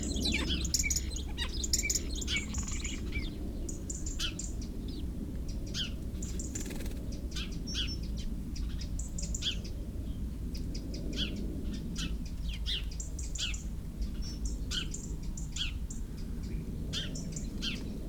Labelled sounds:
Common Starling (Sturnus vulgaris)